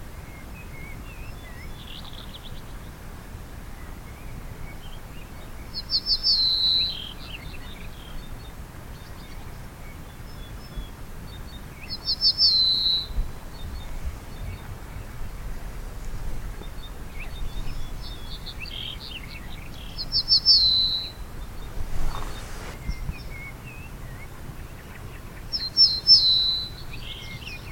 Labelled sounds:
Cretzschmar's Bunting (Emberiza caesia)
- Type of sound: song